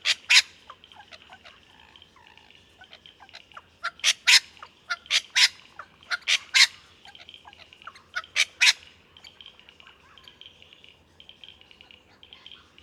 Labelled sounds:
Little Wattlebird (Anthochaera chrysoptera)
- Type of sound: song